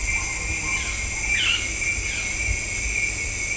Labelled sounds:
Scarlet-shouldered Parrotlet (Touit huetii)
- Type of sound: call
- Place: Pantiacolla Lodge, Madre de Dios, Peru
- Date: 2001-10-09
- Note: single loud call with two other calls given by more distant bird. Habitat: Evergreen lowland forest, Terra firme forest. Ref: PC12B592